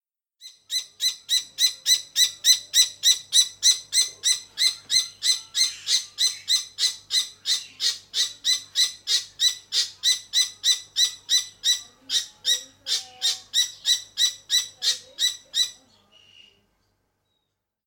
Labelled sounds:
Common Kestrel (Falco tinnunculus)
- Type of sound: alarm call
- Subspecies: tinnunculus
- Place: Den Haag, Den Haag, Zuid-Holland, Netherlands
- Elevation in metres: 0
- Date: 2018-07-13 11:00
- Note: Juvenile in the hand in the local bird hospital De Wulp. Volume decreased and faded in and out, otherwise unmodified